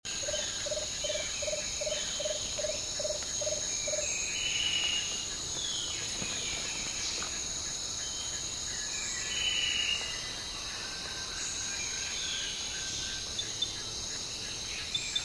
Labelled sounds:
Lemon-throated Barbet (Eubucco richardsoni)
- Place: PNN Chiribiquete, cunaré- Amú, Colombia
- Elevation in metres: 350
- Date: 2001-01-02